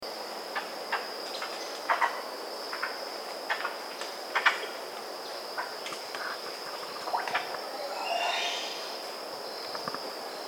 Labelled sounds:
Chestnut-headed Oropendola (Psarocolius wagleri)
- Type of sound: call
- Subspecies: ridgwayi
- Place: Rancho Naturalista, Costa Rica
- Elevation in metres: 950
- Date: 2016-12-10 08:12